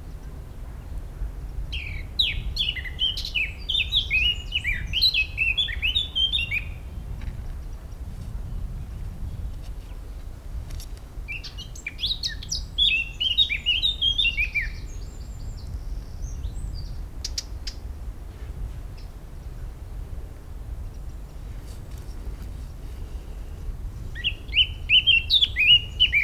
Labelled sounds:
Eurasian Blackcap (Sylvia atricapilla)